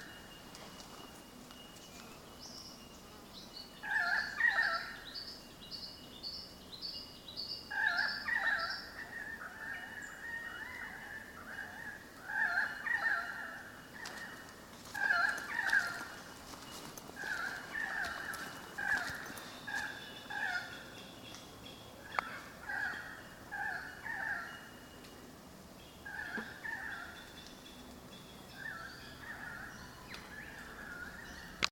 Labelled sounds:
Pied Currawong (Strepera graculina)
- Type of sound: call